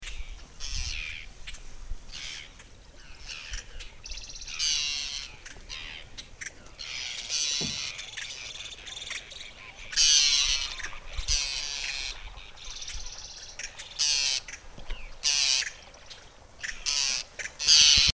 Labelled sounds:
Forster's Tern (Sterna forsteri)
- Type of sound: alarm call
- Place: Eldred (near Fingal), Cass County, North Dakota, United States
- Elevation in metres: 340
- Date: 2021-06-22 14:30
- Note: recorded in a canoe near a nesting colony with alarmed Forster's terns flying about